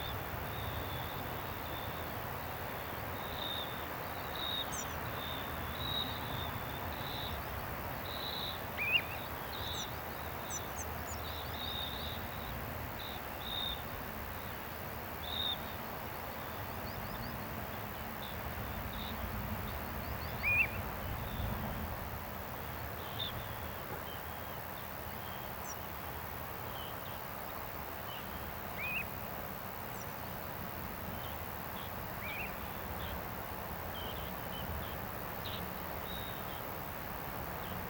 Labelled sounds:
European Pied Flycatcher (Ficedula hypoleuca)